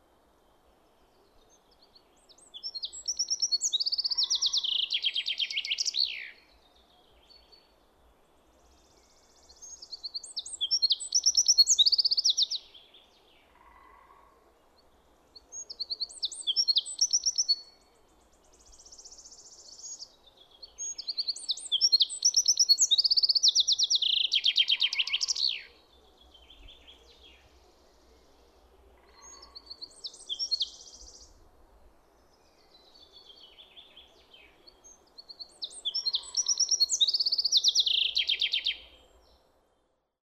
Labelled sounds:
Common Chaffinch (Fringilla coelebs)